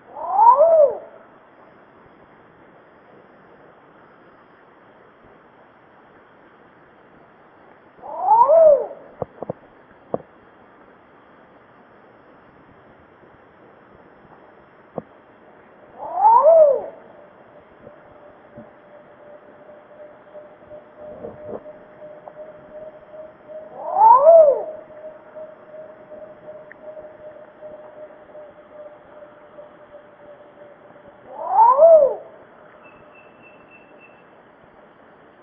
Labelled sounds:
Long-tailed Potoo (Nyctibius aethereus)
- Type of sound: song